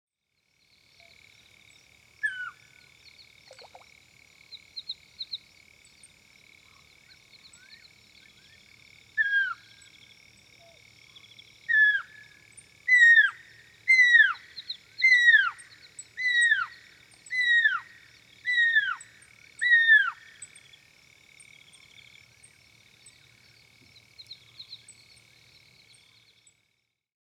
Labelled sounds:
Pearl-spotted Owlet (Glaucidium perlatum)
- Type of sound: song
- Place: Manyeleti Game Reserve, South Africa
- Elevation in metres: 360
- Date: 2023-08-30 20:00